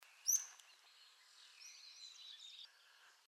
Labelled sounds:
Blue-throated Mountaingem (Lampornis clemenciae)
- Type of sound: call
- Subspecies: bessophilus
- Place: Mesa El Campanero, Yécora, Sonora, Mexico
- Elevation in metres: 1900
- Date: 2018-07-28 11:15
- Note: in flight